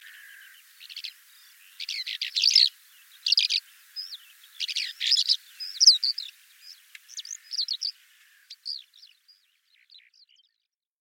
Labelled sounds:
Eurasian Skylark (Alauda arvensis)
- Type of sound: flight call
- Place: Kerzers FR, Switzerland
- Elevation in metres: 440
- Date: 2016-03-28 09:40